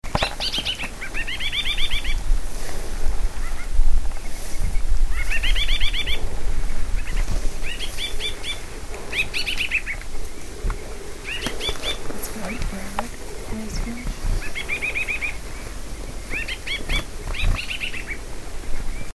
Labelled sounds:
Himalayan White-browed Rosefinch (Carpodacus thura)
- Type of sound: song
- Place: Thrumsing La, Bhutan
- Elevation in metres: 3000
- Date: 2011-06-04 5:30